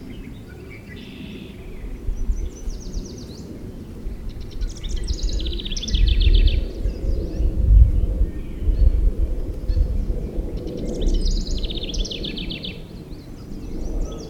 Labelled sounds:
House Wren (Troglodytes aedon)
- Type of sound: song